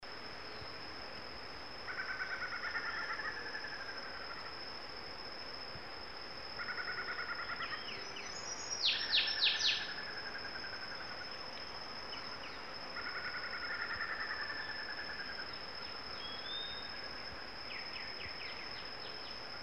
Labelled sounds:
Flavescent Warbler (Myiothlypis flaveola)
- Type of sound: call
- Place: Santa Vitória, MG, Brazil
- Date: 2009-12-28 06:55